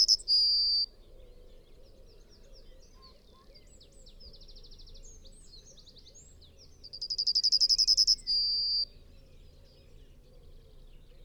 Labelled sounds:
Yellowhammer (Emberiza citrinella)
- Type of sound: song